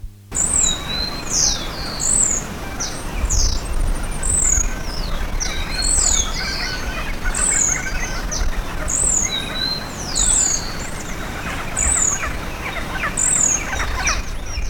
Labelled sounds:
Mountain Wren (Troglodytes solstitialis)
- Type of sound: song
- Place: Siberia (c. 2500 asl), Bolivia
- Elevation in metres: 2500
- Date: 2003-02-22 09:20
- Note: Perch height 4 m. Distance to mike: 10 m. series of very high-pitched songs by a single bird. Habitat: Montane forest (>1000 m asl). Ref: BOL01A465